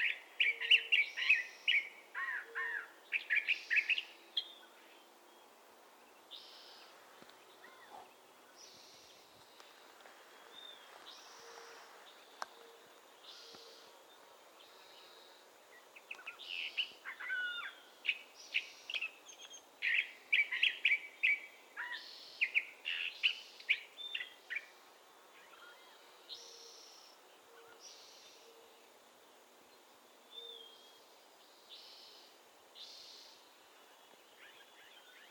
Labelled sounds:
California Thrasher (Toxostoma redivivum)
- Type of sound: song